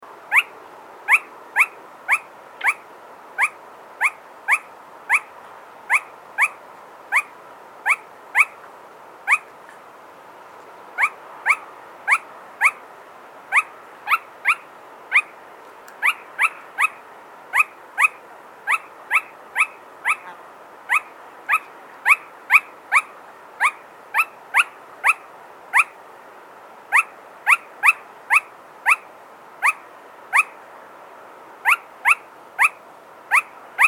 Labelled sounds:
Blackish Tapaculo (Scytalopus latrans)
- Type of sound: call
- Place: El Cajas NP, Azuay, Ecuador
- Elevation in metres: 4000
- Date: 2018-04-06